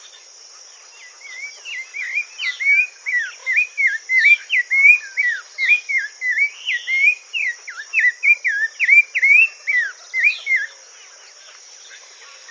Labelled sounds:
Rufous-bellied Thrush (Turdus rufiventris)
- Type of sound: song
- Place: Reserva Ecológica de Guapi Açu (REGUA), RJ, Brazil
- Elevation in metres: 30
- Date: 2015-10-21 18:00